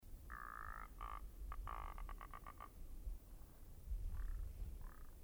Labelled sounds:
Rock Ptarmigan (Lagopus muta)
- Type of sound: call
- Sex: male
- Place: Casteil, Pyrénées-Orientales, Occitanie, France
- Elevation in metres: 2700
- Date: 2014-04-23 06:30